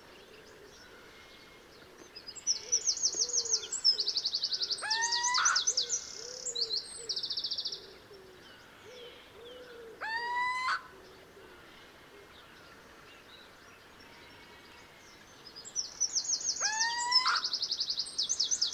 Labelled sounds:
Little Owl (Athene noctua)